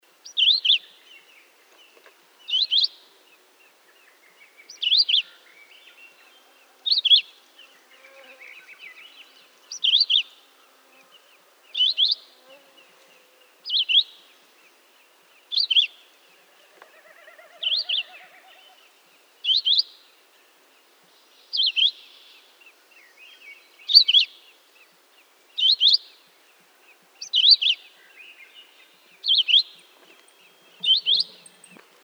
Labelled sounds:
Red-eyed Vireo (Vireo olivaceus)
- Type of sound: song
- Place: near Del Rio, near Chetwynd, British Columbia, Canada
- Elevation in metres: 700
- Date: 2014-06-18 20:45
- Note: Individual No 2 recorded here